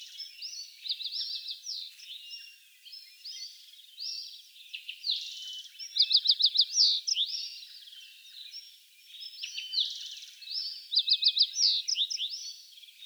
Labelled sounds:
Yellow-eyed Junco (Junco phaeonotus)
- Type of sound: dawn song